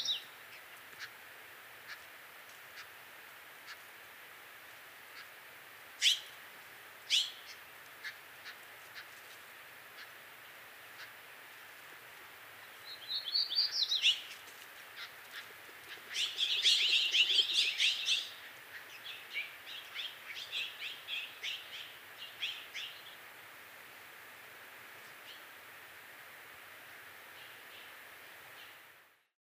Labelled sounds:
Mexican Jay (Aphelocoma wollweberi)